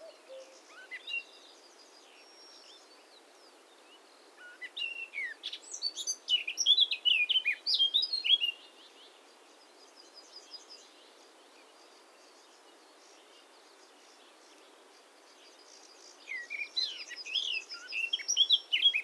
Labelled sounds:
Eurasian Blackcap (Sylvia atricapilla)
- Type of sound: song